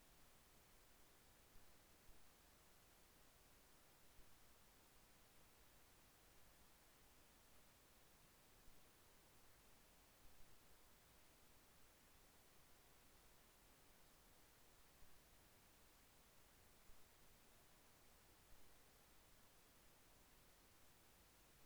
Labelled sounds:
Odontura glabricauda
- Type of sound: calling song
- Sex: male
- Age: adult
- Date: 2007-05-14 00:29
- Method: studio recording
- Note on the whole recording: original filename: ODSP0701.wav, in großem Droso-Gefäß; Gesangsbeginn nach mind. 20 min Pause